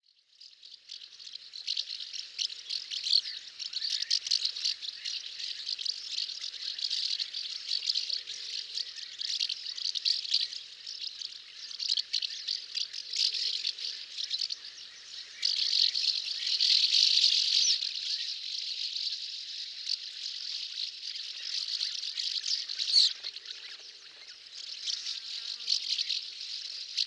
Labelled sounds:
Common House Martin (Delichon urbicum)
- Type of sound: call, flight call
- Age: adult
- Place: Campo Arañuelo (near La Herguijuela), Cáceres, Extremadura, Spain
- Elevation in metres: 220
- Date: 2023-06-06 08:00
- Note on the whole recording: Hundreds of house martins flying around their breeding colony under a bridge